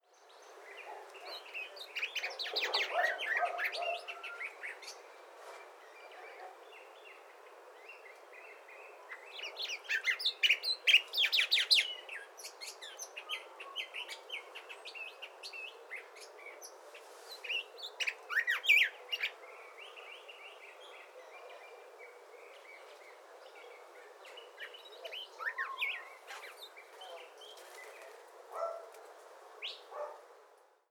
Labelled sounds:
Curve-billed Thrasher (Toxostoma curvirostre)
- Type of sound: call, song
- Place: Santa María Ahuacatitlán, Cuernavaca, Morelos, Mexico
- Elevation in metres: 2000
- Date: 2016-03-08 18:45
- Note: Bird singing at twilight in Bougainvillea sp. shrub. 3 meters above the ground and 1 m under the canopy. Foreground singer is responding to another curve billed trasher in this recording. Sound recorded with built-in microphones of Sony PCM-M10 recorder. Distance of recorder from sound source: 3 meters. Amplified and filtered with Audacity sound editor. Clouded sky in 100%. Drop of soft and scatered rain